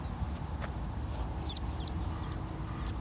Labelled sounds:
Buff-bellied Pipit (Anthus rubescens)
- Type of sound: call
- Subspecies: japonicus
- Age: juvenile
- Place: Gaash Fields, Israel
- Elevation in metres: 30
- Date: 2019-11-30 07:00
- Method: field recording, in the hand
- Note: Ringed bird, calls were recorded when the bird was released